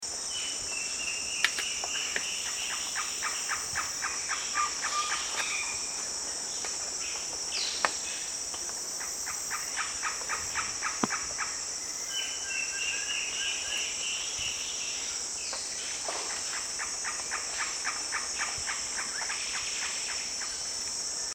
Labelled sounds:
Bamboo Foliage-gleaner (Anabazenops dorsalis)
- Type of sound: call
- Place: Rio Chandless - Parque Estadual Chandless, Manoel Urbano - Acre, Brazil
- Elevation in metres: 180
- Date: 2019-05-07 07:30